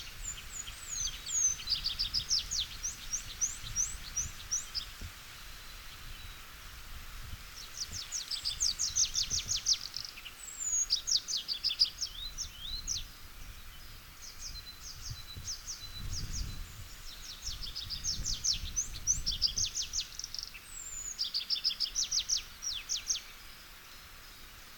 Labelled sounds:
Tree Pipit (Anthus trivialis)
- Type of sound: song